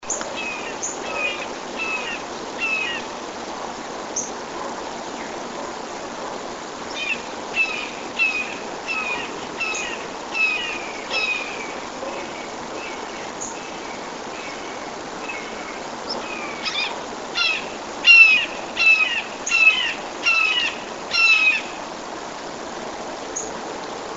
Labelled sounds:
Red-shouldered Hawk (Buteo lineatus)
- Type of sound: call
- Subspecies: lineatus
- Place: Knoxville, Tennessee, United States
- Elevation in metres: 100
- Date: 2008-06-09